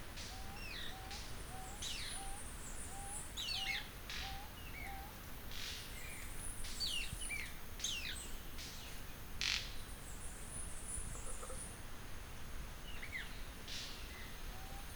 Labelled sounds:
Golden-collared Manakin (Manacus vitellinus)
- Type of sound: song